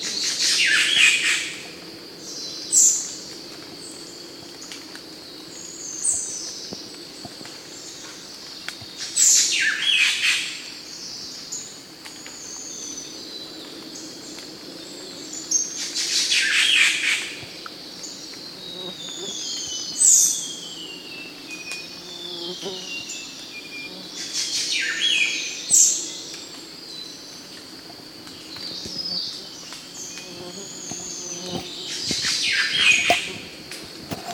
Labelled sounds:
Malia (Malia grata)
- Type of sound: song